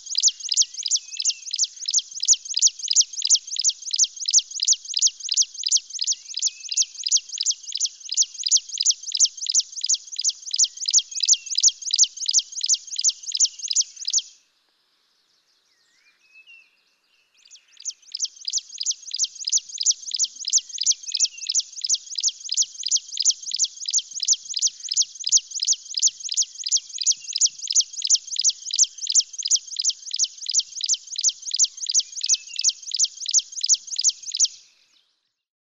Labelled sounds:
Chinese Leaf Warbler (Phylloscopus yunnanensis)
- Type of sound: song